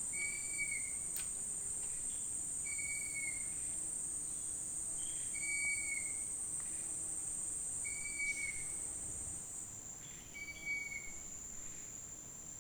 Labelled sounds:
Rufous-crowned Antpitta (Pittasoma rufopileatum)
- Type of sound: song